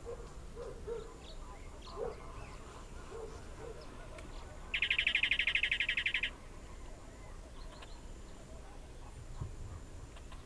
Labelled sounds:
Mangrove Vireo (Vireo pallens)
- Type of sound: call